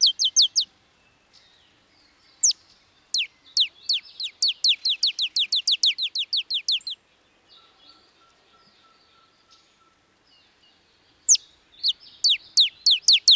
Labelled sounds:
Olive Sparrow (Arremonops rufivirgatus)
- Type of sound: song